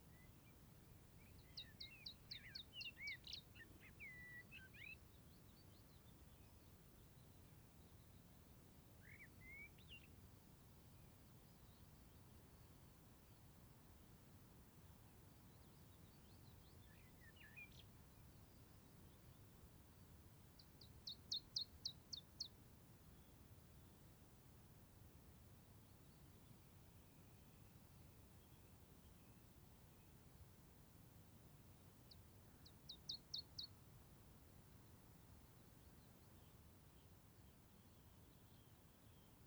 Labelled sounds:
Iberian Chiffchaff (Phylloscopus ibericus)
- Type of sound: song
- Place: Great Britain (near Newburgh), Aberdeenshire, Scotland, United Kingdom
- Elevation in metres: 10
- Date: 2019-05-20 15:00